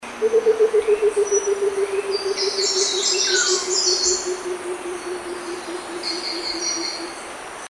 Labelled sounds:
Malagasy Coucal (Centropus toulou)
- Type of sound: call
- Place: Chez Arol, Masoala NP, Madagascar
- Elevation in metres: 200
- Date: 2013-12-07 08:30